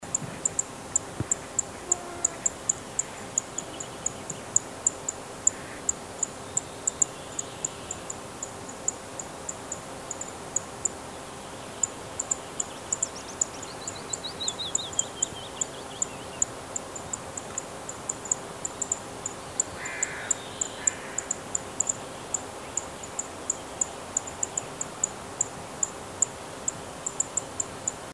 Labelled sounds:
Rustic Bunting (Emberiza rustica)
- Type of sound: alarm call
- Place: Hailuoto, Finland
- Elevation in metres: 2
- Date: 1982-06-30
- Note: Ref. tape A 427-444,-452